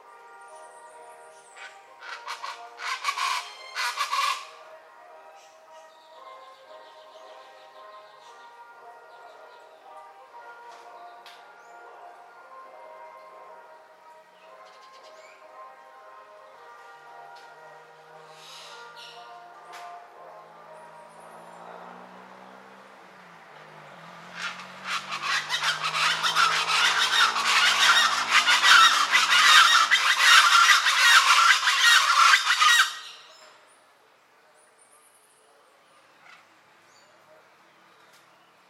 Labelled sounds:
Plain Chachalaca (Ortalis vetula)
- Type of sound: song